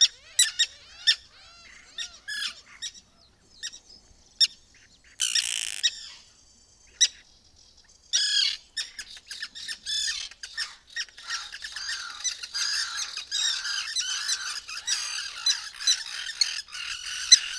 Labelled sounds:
Common Tern (Sterna hirundo)